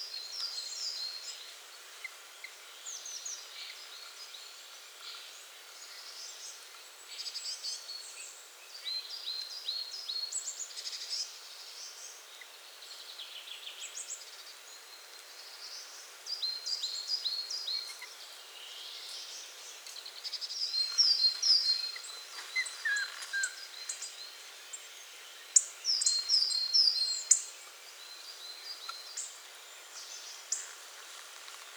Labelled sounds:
Grey-headed Woodpecker (Picus canus)
- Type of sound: alarm call